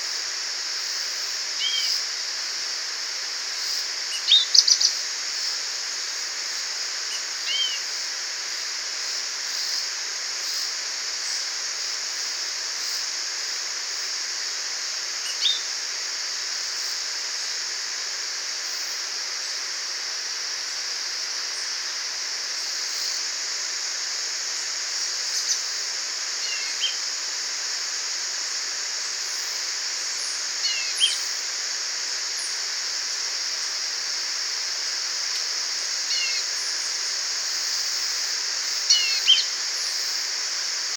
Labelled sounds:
Orange-bellied Euphonia (Euphonia xanthogaster)
- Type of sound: Call